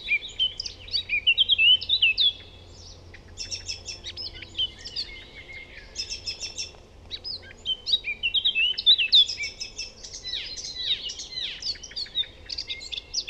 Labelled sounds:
Icterine Warbler (Hippolais icterina)
- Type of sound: song